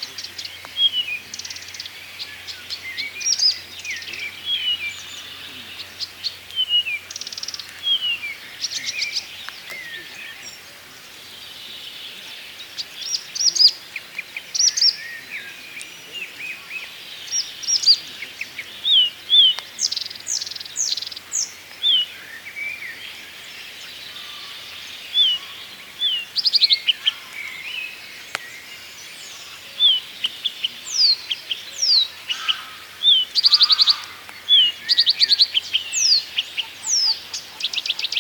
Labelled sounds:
Blyth's Reed Warbler (Acrocephalus dumetorum)
- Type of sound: song